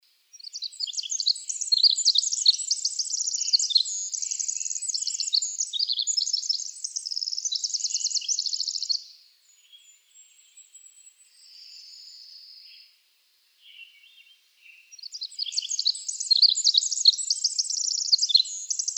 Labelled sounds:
Pacific Wren (Troglodytes pacificus)
- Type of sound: song
- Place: Purden Lake Provincial Park, British Columbia, Canada
- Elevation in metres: 800
- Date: 2014-06-26 04:13
- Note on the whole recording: 2nd recording of this individual